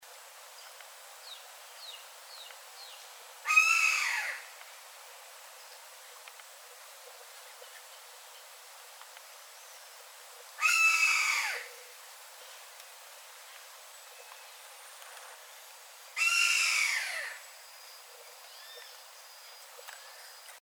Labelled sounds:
Black Caracara (Daptrius ater)
- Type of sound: call
- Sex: male
- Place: Finca San Jorge, Morelia/Caquetá, Colombia
- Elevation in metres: 240
- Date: 2021-04-13 12:00
- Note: bosque de galeria